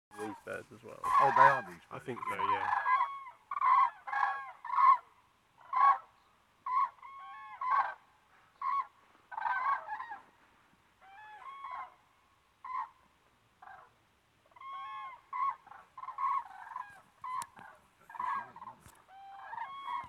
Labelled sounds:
Common Crane (Grus grus)
- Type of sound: call
- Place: North Norfolk District (near Hickling), Norfolk, England, United Kingdom
- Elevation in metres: 0
- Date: 2019-01-21 16:00